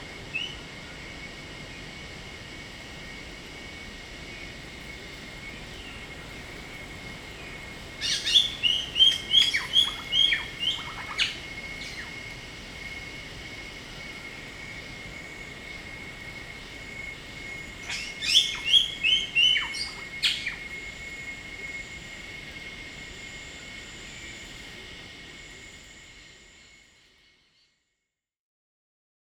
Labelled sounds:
Tooth-billed Bowerbird (Scenopoeetes dentirostris)